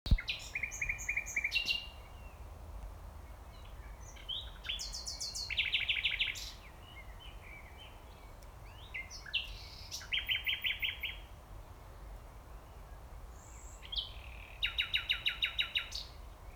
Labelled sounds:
Common Nightingale (Luscinia megarhynchos)
- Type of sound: song
- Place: Uppsala, Uppsala, Uppsala län, Sweden
- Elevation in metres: 30
- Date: 2021-05-28 22:30